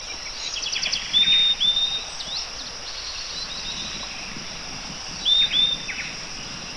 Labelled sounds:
Finsch's Euphonia (Euphonia finschi)
- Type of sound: call
- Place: Gran Sabana southern side, Bolivar, Venezuela
- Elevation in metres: 800
- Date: 2002-07-30 07:00
- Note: ID certainty 90%. (Archiv. tape 156 side A track 10 seq. A)